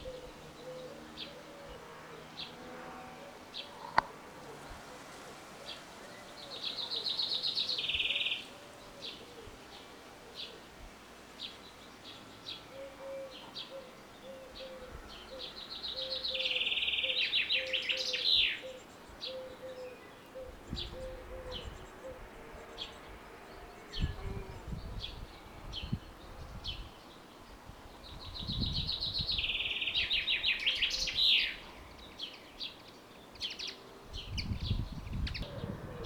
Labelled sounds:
Common Chaffinch (Fringilla coelebs)
- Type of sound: song